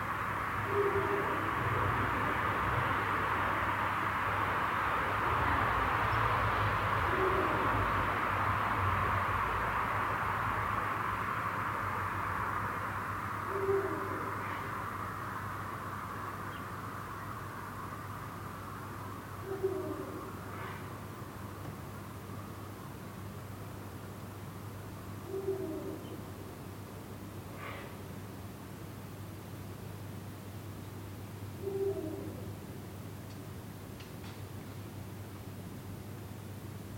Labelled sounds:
Eurasian Eagle-Owl (Bubo bubo)